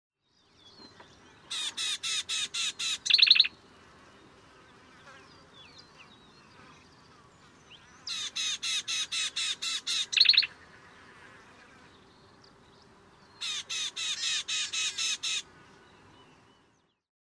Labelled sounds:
Rattling Cisticola (Cisticola chiniana)